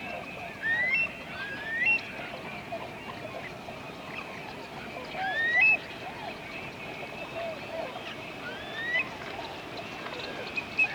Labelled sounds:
Eurasian Curlew (Numenius arquata)
- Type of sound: nocturnal flight call
- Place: Radonvilliers, Aube, Grand Est, France
- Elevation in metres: 140
- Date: 2022-01-01 00:00